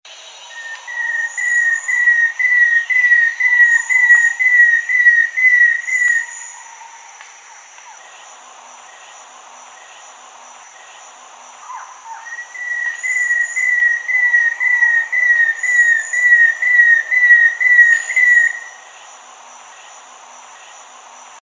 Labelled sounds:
Black-throated Antshrike (Frederickena viridis)
- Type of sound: song
- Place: Guyana Trail, Bolívar, Venezuela
- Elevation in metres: 220
- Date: 2009-03-25